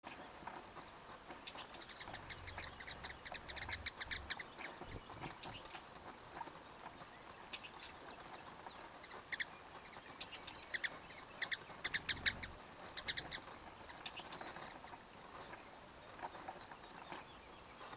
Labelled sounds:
Common Linnet (Linaria cannabina)
- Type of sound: flight call
- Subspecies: bella
- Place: Büzeyir, Lerik, Ardabil Province, Azerbaijan
- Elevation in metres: 1500
- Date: 2019-04-12 06:30